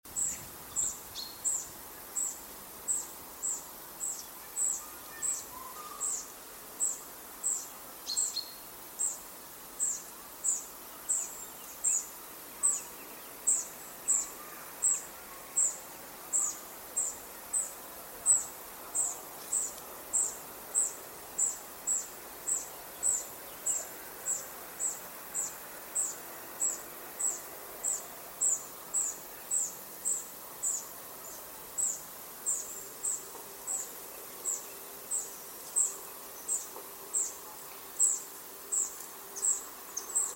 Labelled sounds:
Eurasian Wren (Troglodytes troglodytes)
- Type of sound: begging call
- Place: Estuário do Âncora, Caminha, Viana do Castelo, Portugal
- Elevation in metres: 0
- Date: 2022-08-09 17:32